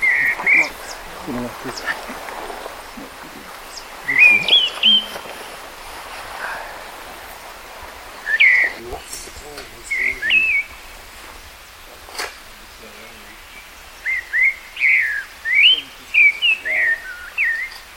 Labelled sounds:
Chinese Thrush (Turdus mupinensis)
- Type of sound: song